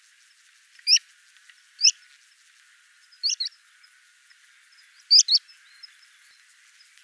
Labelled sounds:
Water Pipit (Anthus spinoletta)
- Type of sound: flight call
- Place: Micigliano, Provincia di Rieti, Lazio, Italy
- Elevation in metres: 1800
- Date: 2015-07-07 10:30